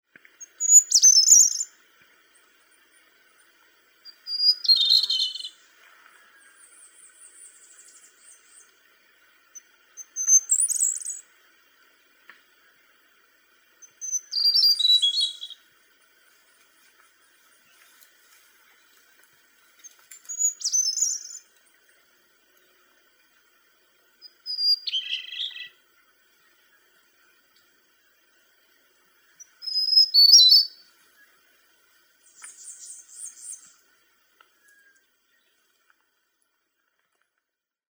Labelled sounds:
Black-billed Nightingale-Thrush (Catharus gracilirostris)
- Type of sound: song
- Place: San Isidro, El Guarco, Provincia de Cartago, Costa Rica
- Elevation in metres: 2800
- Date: 2024-03-31 09:00